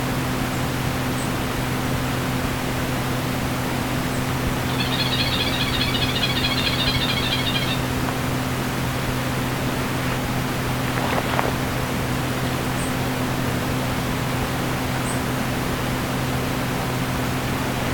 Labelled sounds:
Scarlet-bellied Mountain Tanager (Anisognathus igniventris)
- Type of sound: call, song
- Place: Reserva Pasachoa, Pichincha, Ecuador
- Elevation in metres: 3250
- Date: 1991-02-17